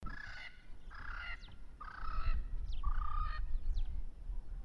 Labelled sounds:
Yellow-necked Spurfowl (Pternistis leucoscepus)
- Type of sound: song
- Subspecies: leucoscepus
- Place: Satao Elerai Kajiado County, Kenya
- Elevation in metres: 1500
- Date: 2017-12-25 17:00